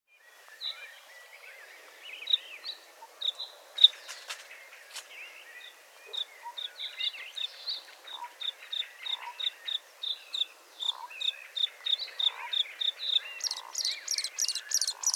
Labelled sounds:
Bluethroat (Luscinia svecica)
- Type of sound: flight call, song
- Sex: male
- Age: adult
- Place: Gmina Stary Brus (near Kołacze), Powiat włodawski, Lubelskie, Poland
- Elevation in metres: 160
- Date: 2021-04-04 20:00
- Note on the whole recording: Song finished with flight song - wings heard in the moment of singing in the flight